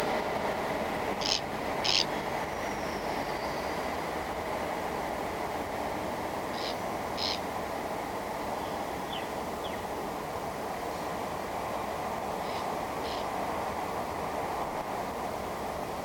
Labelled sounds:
Corn Crake (Crex crex)
- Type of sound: flight call, nocturnal flight call
- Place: Ixelles Couronne, Bruxelles, Belgium
- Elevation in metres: 80
- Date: 2023-05-14 23:00
- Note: Also an unidentified tew tew call